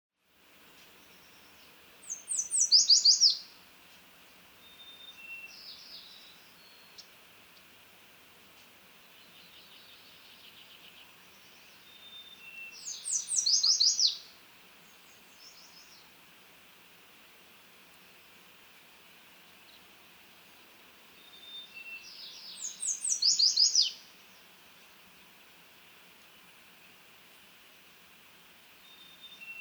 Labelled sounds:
American Yellow Warbler (Setophaga aestiva)
- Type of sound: song
- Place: Glacier National Park (west side), Montana, United States
- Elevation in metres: 1000
- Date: 2011-06-02 10:04